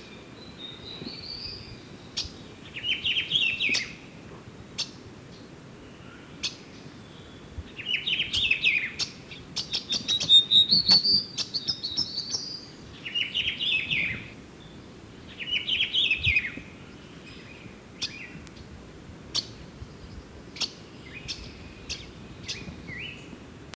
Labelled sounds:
Grey-and-gold Warbler (Myiothlypis fraseri)